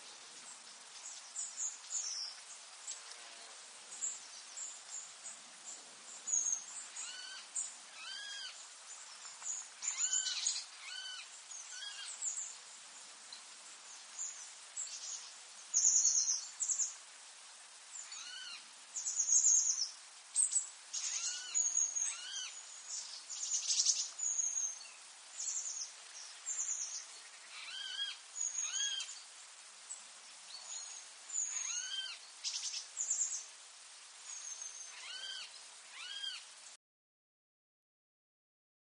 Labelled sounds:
Long-tailed Tit (Aegithalos caudatus)